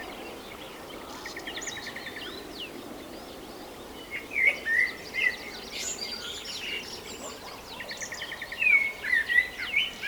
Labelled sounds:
Common Blackbird (Turdus merula)
- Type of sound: song